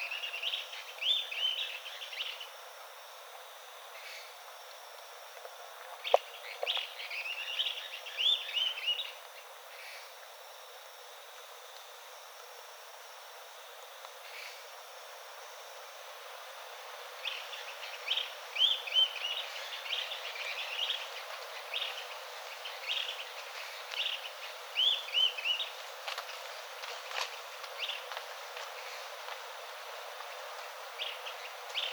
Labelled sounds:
Yungas Tyrannulet (Phyllomyias weedeni)